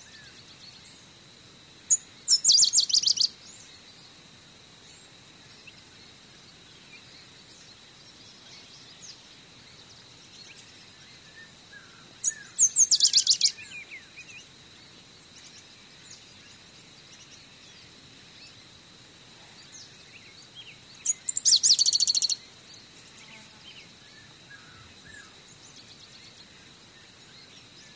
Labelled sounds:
Pale-headed Brushfinch (Atlapetes pallidiceps)
- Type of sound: song